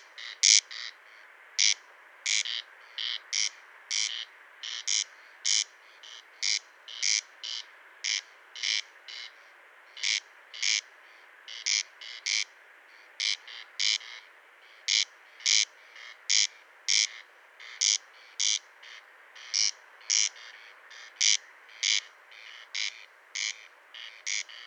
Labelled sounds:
Corn Crake (Crex crex)
- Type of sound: song